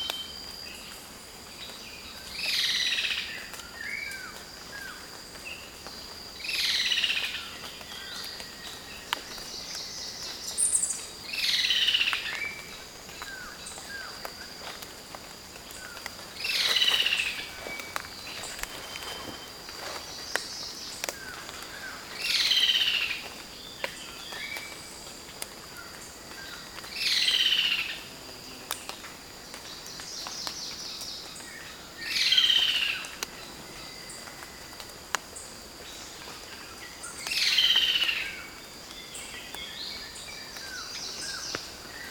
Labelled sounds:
Buff-throated Foliage-gleaner (Automolus ochrolaemus)